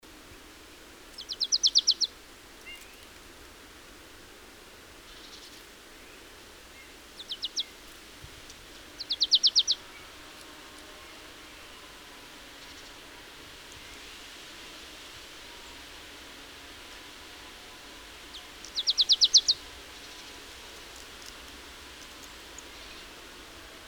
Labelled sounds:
Marsh Tit (Poecile palustris)
- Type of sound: song
- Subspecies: palustris
- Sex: male
- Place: Warszawa (near Warsaw), Warszawa, Masovian Voivodeship, Poland
- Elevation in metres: 80
- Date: 2013-03-26 14:10
- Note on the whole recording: The same bird as XC127376 and XC127377